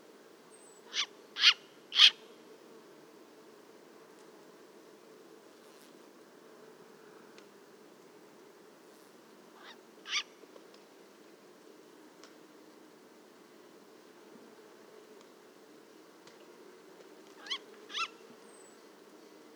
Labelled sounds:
Great Grey Owl (Strix nebulosa)
- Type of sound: alarm call
- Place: Umeå stad, Västerbottens län, Sweden
- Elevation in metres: 10
- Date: 2018-07-05 22:00